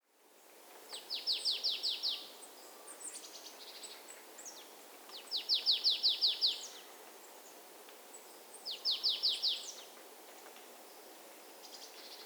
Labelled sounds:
Marsh Tit (Poecile palustris)
- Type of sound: song
- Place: Rheindelta - Rheinholz, Gaißau, Vorarlberg, Austria
- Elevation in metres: 420
- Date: 2022-01-17 10:45